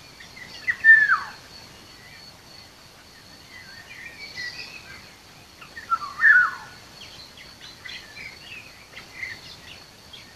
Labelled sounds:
Eurasian Golden Oriole (Oriolus oriolus)
- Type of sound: song